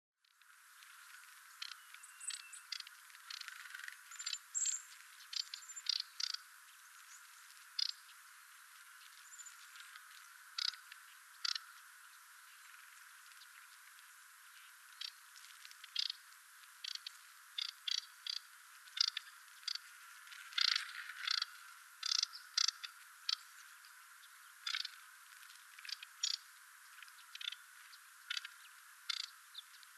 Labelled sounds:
Wrentit (Chamaea fasciata)
- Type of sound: call
- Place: west end of Monument Rd, Tijuana River Valley, San Diego Co, California, United States
- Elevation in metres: 10
- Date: 2012-11-23 08:03